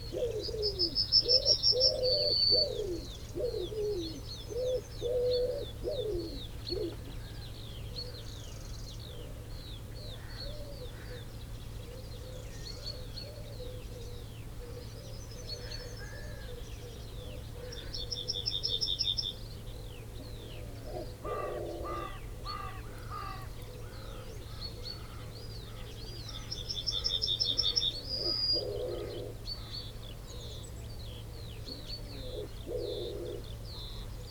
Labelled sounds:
Common Wood Pigeon (Columba palumbus)